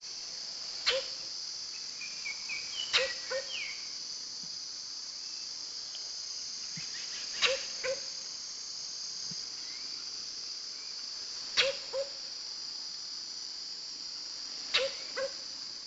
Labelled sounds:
Philippine Coucal (Centropus viridis)
- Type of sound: call
- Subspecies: viridis
- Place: Lake Danao, Leyte, Eastern Visayas, Philippines
- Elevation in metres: 700
- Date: 2011-09-15 07:00